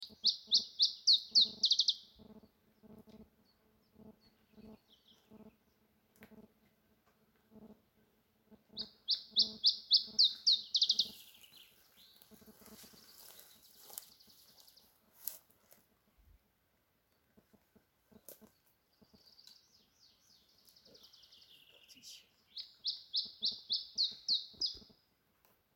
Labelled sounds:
Iberian Chiffchaff (Phylloscopus ibericus)
- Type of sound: song
- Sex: male
- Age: adult
- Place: Fontainebleau, Seine-et-Marne, Île-de-France, France
- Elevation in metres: 120
- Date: 2020-05-21 13:05